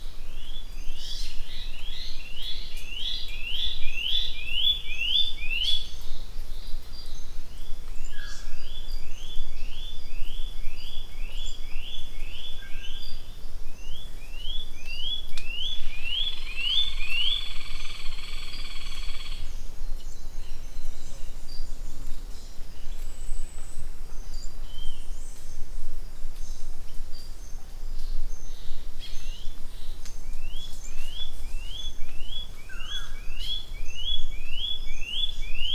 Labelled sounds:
Scrub Greenlet (Hylophilus flavipes)
- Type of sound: song
- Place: Coiba Island, Coiba National Park, Veraguas, Panama
- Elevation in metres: 10
- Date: 2018-08-25 17:01